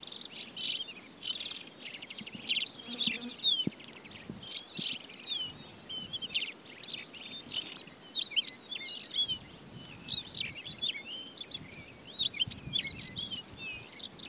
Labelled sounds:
Melodious Lark (Mirafra cheniana)
- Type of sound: call, imitation, song
- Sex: male
- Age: adult
- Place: Zuurfontein, Jagersfontein rd, Bloemfontein, Free State, South Africa
- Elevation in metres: 1300
- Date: 2022-02-20 09:30